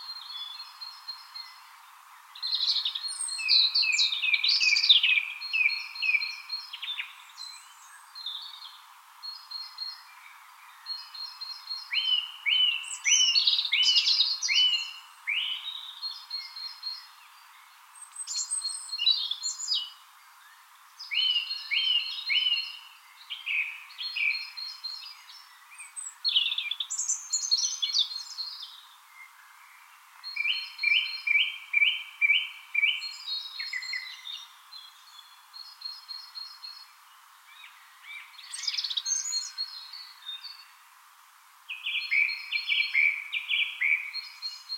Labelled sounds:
Song Thrush (Turdus philomelos)
- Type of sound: song